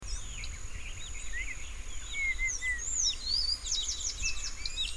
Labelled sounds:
Red-winged Tinamou (Rhynchotus rufescens)
- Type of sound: song
- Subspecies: rufescens
- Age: adult
- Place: Forestal Belga (Cruce Caballero), San Pedro, Misiones, Argentina
- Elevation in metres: 420
- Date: 2019-10-14 12:00
- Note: BLL524-23 "AVES ARGENTINAS/AOP Inventario Fauna"